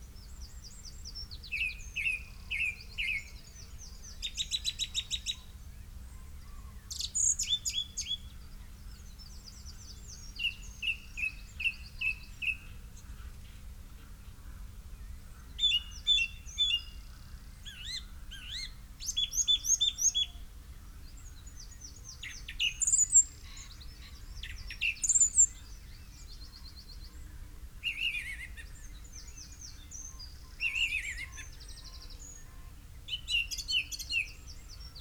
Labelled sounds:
Song Thrush (Turdus philomelos)
- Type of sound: song